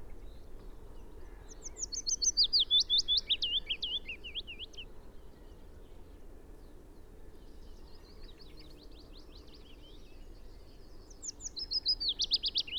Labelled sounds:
Willow Warbler (Phylloscopus trochilus)
- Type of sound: song